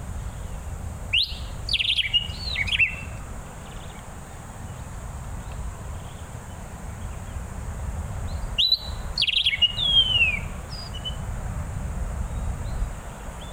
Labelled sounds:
Sombre Greenbul (Andropadus importunus)
- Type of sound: call